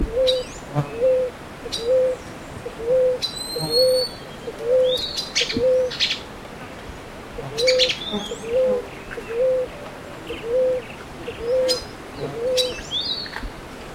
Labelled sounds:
Ruddy Ground Dove (Columbina talpacoti)
- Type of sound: song
- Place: Kourou, Guatemala, French Guiana
- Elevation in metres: 10
- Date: 2018-11-22 10:30